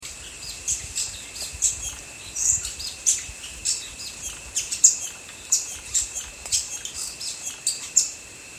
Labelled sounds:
Long-tailed Sabrewing (Pampa excellens)
- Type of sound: song
- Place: Catemaco, Veracruz, Mexico
- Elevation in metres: 420
- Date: 2017-04-13 14:50
- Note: Same bird as XC411908